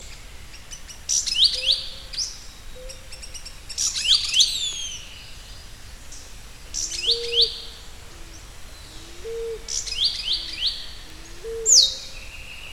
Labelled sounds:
Black-faced Grosbeak (Caryothraustes poliogaster)
- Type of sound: call
- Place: Bonampak, Chiapas, Mexico
- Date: 2003-04-09 10:00
- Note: ID certainty 100%. (Archiv. tape 163 side A track 24 seq. C)